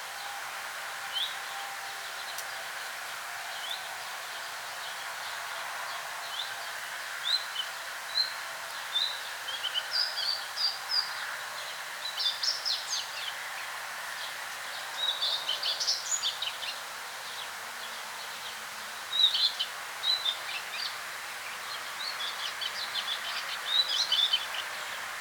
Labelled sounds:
Common Redstart (Phoenicurus phoenicurus)
- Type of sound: song